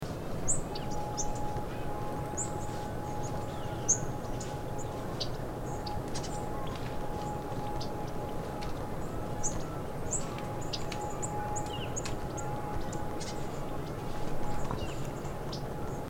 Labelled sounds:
Myrtle Warbler (Setophaga coronata)
- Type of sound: call, flight call
- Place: Rocky Point Bird Observatory, Metchosin, Vancouver Island, BC, Canada
- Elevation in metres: 10
- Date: 2012-09-20 07:21